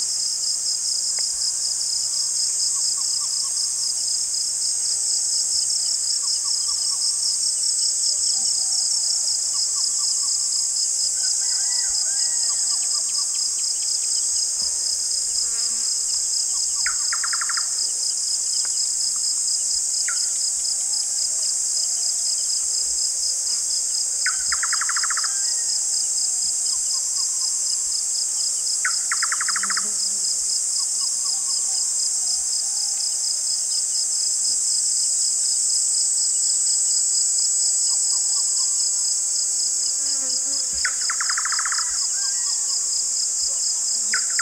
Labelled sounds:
Madagascar Nightjar (Caprimulgus madagascariensis)
- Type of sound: song